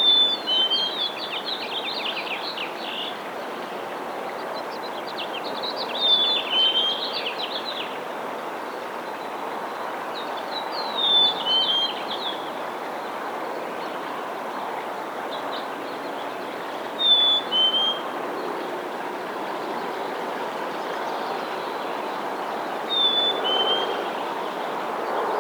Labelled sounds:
Black-capped Chickadee (Poecile atricapillus)
- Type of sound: call